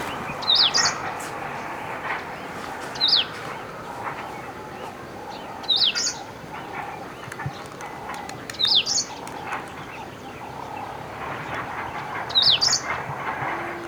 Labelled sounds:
Yellow-fronted Canary (Crithagra mozambica)
- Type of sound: song
- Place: Central Kanyamwa (near MIrogi), Ndhiwa, Homa Bay County, Kenya
- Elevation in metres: 1400
- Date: 2023-05-30 07:00